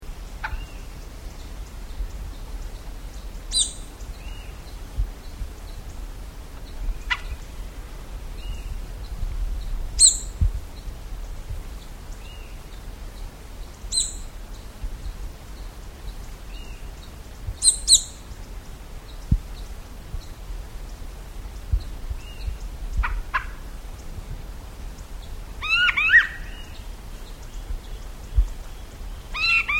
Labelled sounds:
Rufous-bellied Thrush (Turdus rufiventris)
- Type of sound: call
- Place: Bolivia Río Achirales, Tariquia, Tarija, Bolivia
- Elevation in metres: 1730
- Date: 1992-10-03 18:15